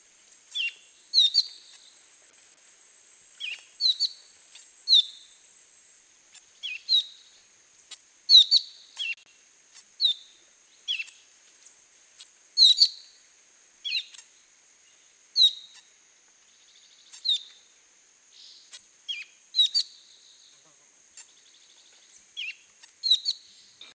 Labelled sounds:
Red-billed Pied Tanager (Lamprospiza melanoleuca)